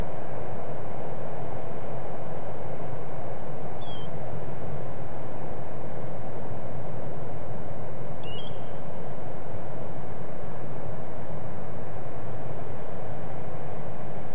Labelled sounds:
European Golden Plover (Pluvialis apricaria)
- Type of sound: nocturnal flight call
- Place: Ballyvoge, Cork, County Cork, Ireland
- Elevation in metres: 50
- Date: 2021-10-01 03:30